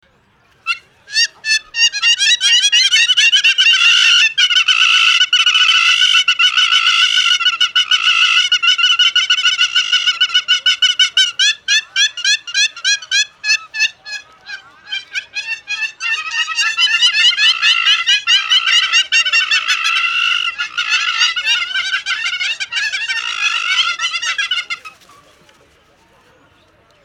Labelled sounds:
Hamerkop (Scopus umbretta)
- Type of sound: call
- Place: Lake Awassa, Ethiopia
- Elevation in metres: 1700
- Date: 2015-01-10 08:50
- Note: calls from four different birds at the edge of the lake. While calling one of the birds in each pair would hop onto the back of the other of the pair, and give a loud series of calls before hopping off. No mating was observed, so it appears that this behavior was part of their 'false mounting' display